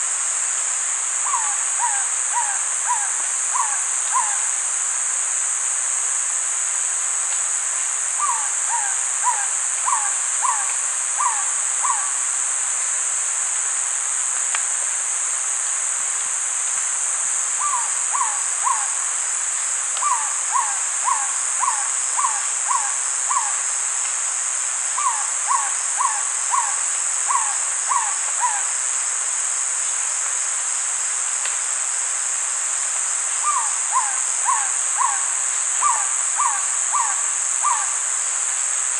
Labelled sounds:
Choco Trogon (Trogon comptus)
- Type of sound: song
- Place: Playa de Oro, Esmeraldas Province, Ecuador
- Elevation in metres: 160
- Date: 2012-03-25 11:58
- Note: song, birds seems to have appeared and started singing after interaction between playback and a Black-throated Trogon (see XC120659), at the same time also a Western White-tailed Trogon appeared and started singing (see XC118737). Apart from Black-throated Trogon present at the scene (a singing male and a female) no other trogons were actually seen